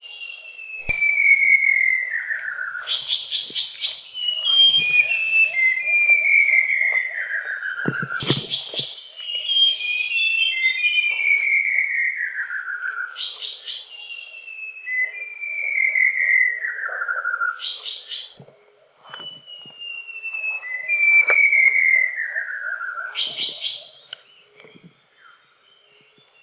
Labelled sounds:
Visayan Shama (Copsychus superciliaris)
- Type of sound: song
- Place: Siaton, Negros Oriental, Central Visayas, Philippines
- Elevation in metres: 320
- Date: 2014-05-24 06:30